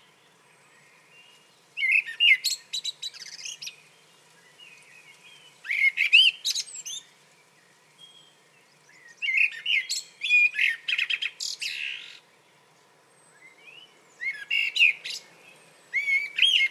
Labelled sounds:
Common Blackbird (Turdus merula)
- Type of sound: song